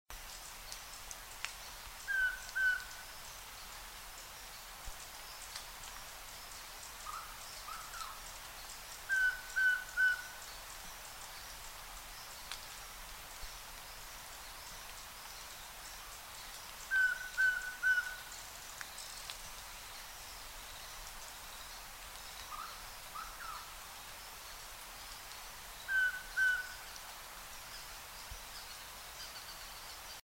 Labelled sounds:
East Brazilian Pygmy Owl (Glaucidium minutissimum)
- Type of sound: song
- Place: Fazenda Santa Rita, Parque Nacional da Serra do Itajaí, Indaial, Santa Catarina, Brazil
- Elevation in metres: 740
- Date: 2009-10-22